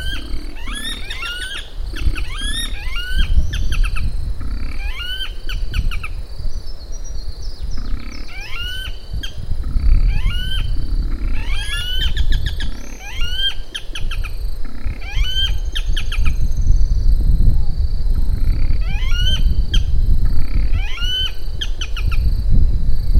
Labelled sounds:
Blackish Rail (Pardirallus nigricans)
- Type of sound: song